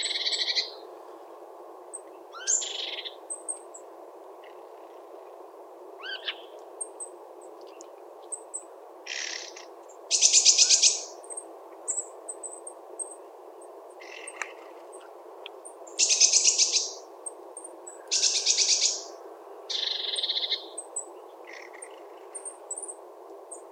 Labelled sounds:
Eurasian Blue Tit (Cyanistes caeruleus)
- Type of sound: alarm call